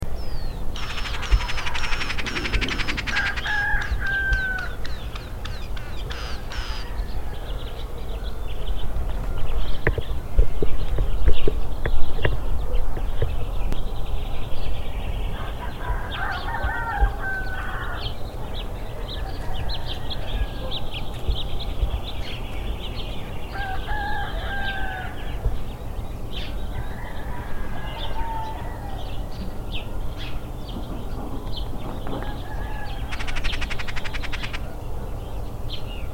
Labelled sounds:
Black-backed Oriole (Icterus abeillei)
- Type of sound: call
- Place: Los gonzales, San Miguel Allende mexico, Mexico
- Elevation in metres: 2000
- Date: 2013-03-24 07:00
- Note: An adult bird coming to eat nectar of some tubular yellow flowers